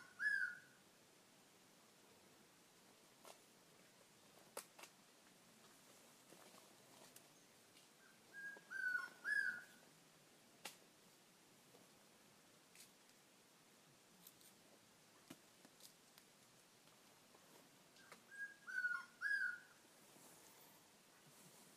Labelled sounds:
Chestnut-crowned Antpitta (Grallaria ruficapilla)
- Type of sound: song